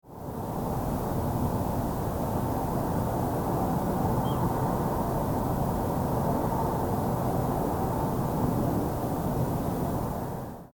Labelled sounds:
Little Ringed Plover (Charadrius dubius)
- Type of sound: nocturnal flight call
- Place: Pihlajamäki, Helsinki, Uusimaa, Finland
- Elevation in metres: 40
- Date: 2020-04-23 00:54